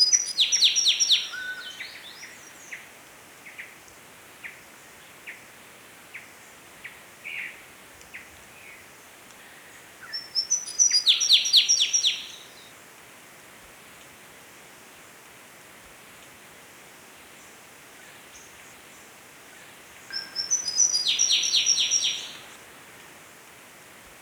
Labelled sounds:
Flavescent Warbler (Myiothlypis flaveola)
- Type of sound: song